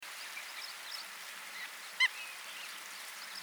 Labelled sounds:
Bar-tailed Godwit (Limosa lapponica)
- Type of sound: flight call
- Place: Agshi Mudflats, North Goa, Goa, India
- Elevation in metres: 0
- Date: 2020-10-04 08:05
- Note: Single call